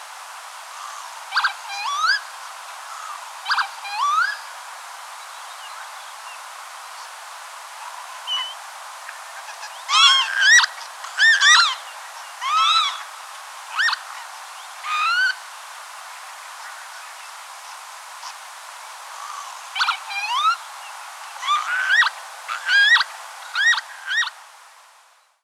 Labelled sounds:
Northern Lapwing (Vanellus vanellus)